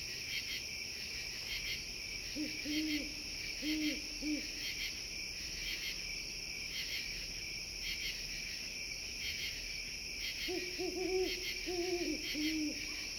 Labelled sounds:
Great Horned Owl (Bubo virginianus)
- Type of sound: call